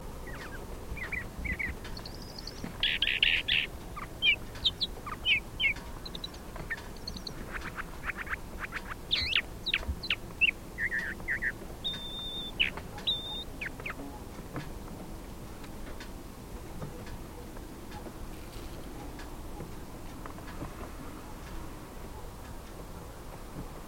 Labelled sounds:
Patagonian Mockingbird (Mimus patagonicus)
- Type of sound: song
- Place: Lago Argentino, Santa Cruz, Argentina
- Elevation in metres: 240
- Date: 2017-04-08 15:18
- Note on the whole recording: Recorded along the side of the road through an open car window when the engine was off. Equipment: Sony PCM-M10 recorder and a Sennheiser ME67 microphone